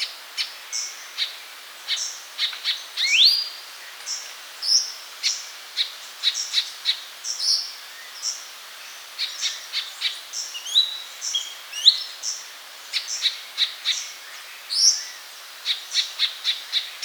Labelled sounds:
Yellow-throated Leafbird (Chloropsis palawanensis)